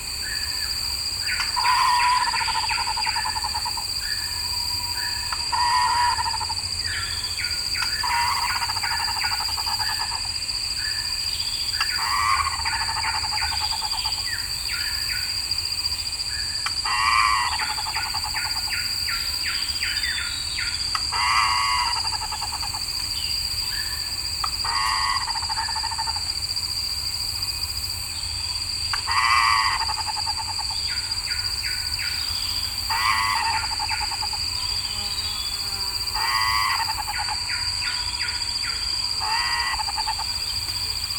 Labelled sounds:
Mountain Peacock-Pheasant (Polyplectron inopinatum)
- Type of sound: call